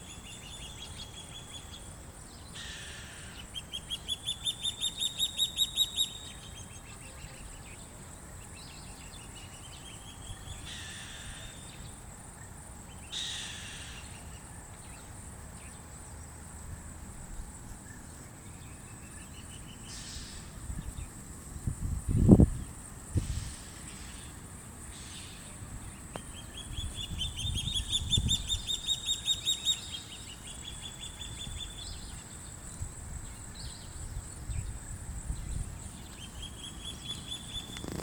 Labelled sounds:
Gabar Goshawk (Micronisus gabar)
- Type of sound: call